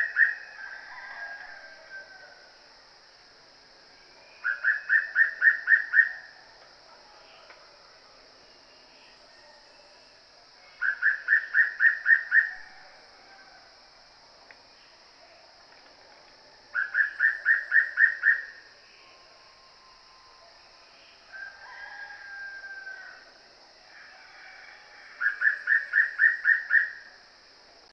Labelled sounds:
Azure-breasted Pitta (Pitta steerii)
- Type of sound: song